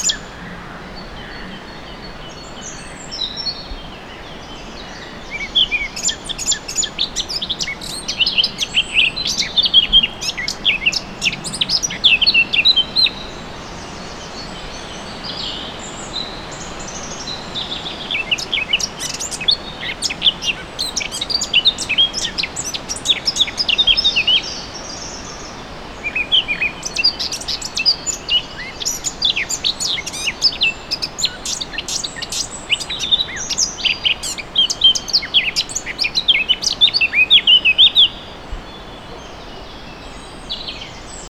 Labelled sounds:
Eurasian Blackcap (Sylvia atricapilla)
- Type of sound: song